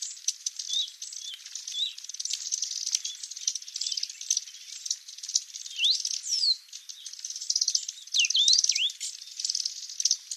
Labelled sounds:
Common Rosefinch (Carpodacus erythrinus)